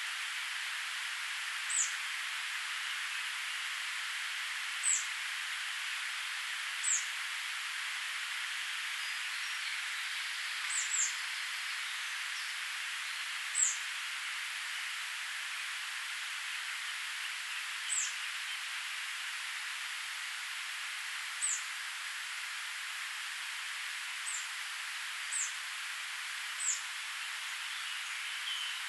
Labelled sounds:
Marsh Tit (Poecile palustris)
- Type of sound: call